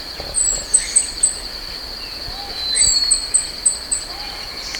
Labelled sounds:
Snowy-browed Flycatcher (Ficedula hyperythra)
- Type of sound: begging call
- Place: North Taliabu, Kepulauan Sula, North Maluku, Indonesia
- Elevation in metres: 800
- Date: 2013-12-09 07:00
- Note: Slight noise removal. Juvenile begging at head height in dwarf forest at peak. Same as XC176898